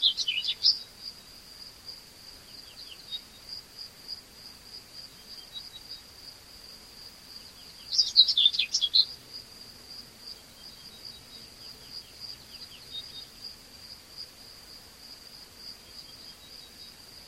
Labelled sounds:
Common Whitethroat (Curruca communis)
- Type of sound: song